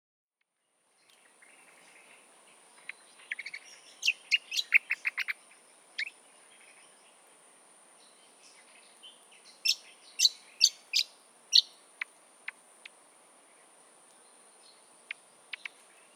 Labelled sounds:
Brown Honeyeater (Lichmera indistincta)
- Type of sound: song
- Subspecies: ocularis
- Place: Wetherby Rd, Mareeba Shire, Queensland, Australia
- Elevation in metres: 400
- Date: 2020-01-15 16:00